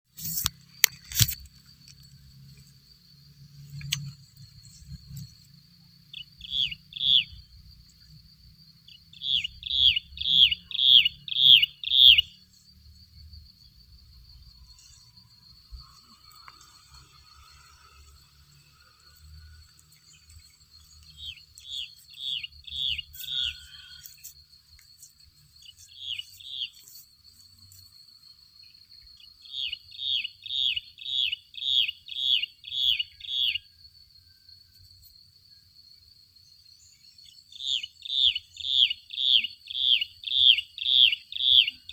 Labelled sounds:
Javan Bush Warbler (Locustella montis)
- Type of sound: song
- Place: Bali Botanical Gardens, Candikuning, Bali, Indonesia
- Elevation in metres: 1300
- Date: 2022-09-29 09:00